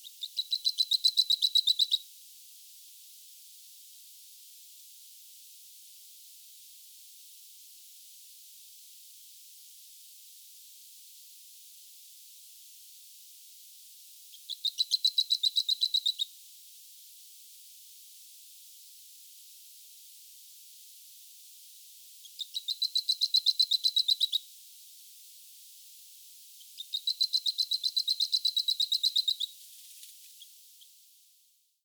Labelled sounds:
Scale-throated Earthcreeper (Upucerthia dumetaria)
- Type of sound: song